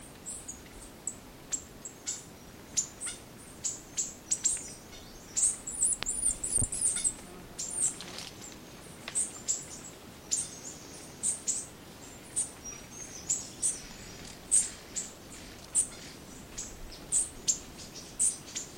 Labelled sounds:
Grey-hooded Bush Tanager (Cnemoscopus rubrirostris)
- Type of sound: song
- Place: Garagoa, RP El Secreto, Boyaca, Colombia
- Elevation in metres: 2000
- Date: 2003-04-17 12:40